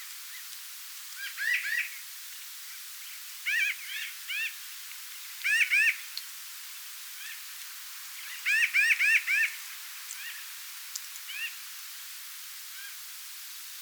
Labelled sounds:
Pinyon Jay (Gymnorhinus cyanocephalus)
- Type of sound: call